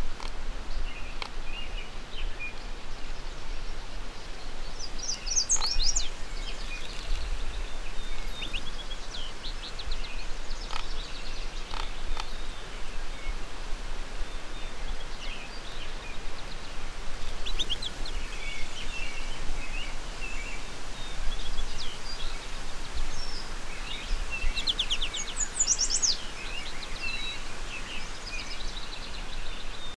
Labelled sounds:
American Goldfinch (Spinus tristis)